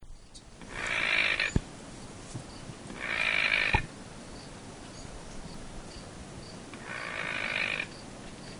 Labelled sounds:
Mangrove Rail (Rallus longirostris)
- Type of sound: call
- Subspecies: berryorum
- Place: Leon, Nicaragua
- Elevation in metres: 2
- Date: 2014-01-25 07:30